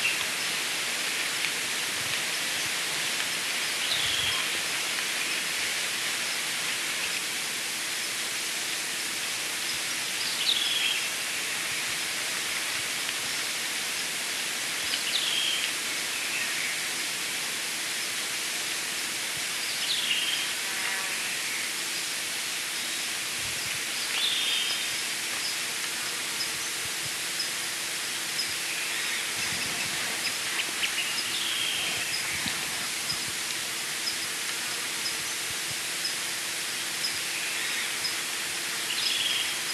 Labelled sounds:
Outcrop Sabrewing (Campylopterus calcirupicola)
- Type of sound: song